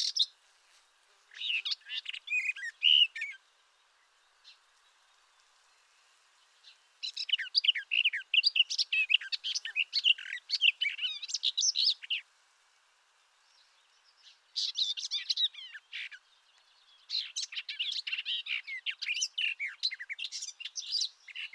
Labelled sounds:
Garden Warbler (Sylvia borin)
- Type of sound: song